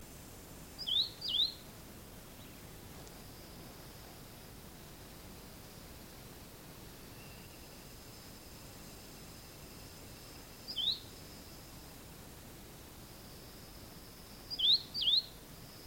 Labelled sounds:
Buff-breasted Babbler (Pellorneum tickelli)
- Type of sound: song
- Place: Vu Qang, Ha Tinh Province, Vietnam
- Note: Previously published on AVoCet as AV5687. Certainty: 100%. ID determined by: not specifically indicated; recordist normally sees birds recorded and indicates if any question; similar to some XC cuts. GPS: Threatened Birds of Asia. Recorded June 8-12, 1994